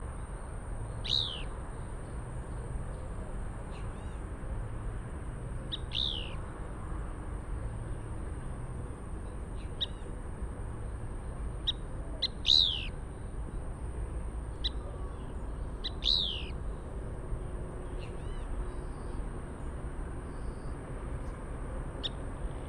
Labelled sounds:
Couch's Kingbird (Tyrannus couchii)
- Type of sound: song
- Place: Tamux, Ciudad Victoria, Ciudad Victoria, Tamaulipas, Mexico
- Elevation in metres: 320
- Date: 2016-03-30 18:00